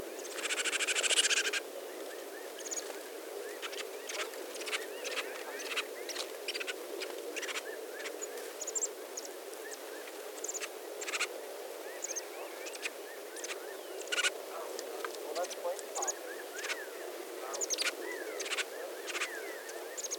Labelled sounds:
Juniper Titmouse (Baeolophus ridgwayi)
- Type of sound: call
- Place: United States Dinosaur National Monument, Colorado, United States
- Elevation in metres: 1800
- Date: 2007-04-01 11:30